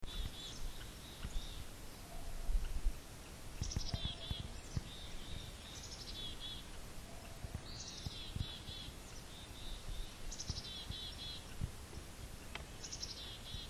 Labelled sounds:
Black-capped Chickadee (Poecile atricapillus)
- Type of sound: call
- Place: Canada Little Green Lake, Cariboo, British Columbia, Canada
- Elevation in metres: 1300
- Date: 2010-06-18 09:23